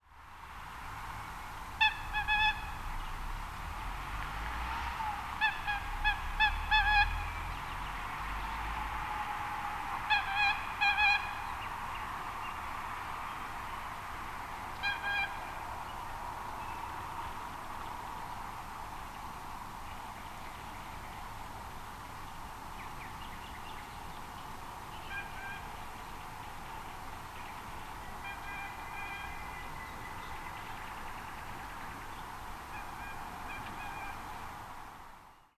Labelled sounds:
Eurasian Coot (Fulica atra)
- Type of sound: flight call, nocturnal flight call
- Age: adult
- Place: Arrondissement d'Orléans (near Chécy), Loiret, Centre-Val de Loire, France
- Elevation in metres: 110
- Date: 2024-04-18 23:30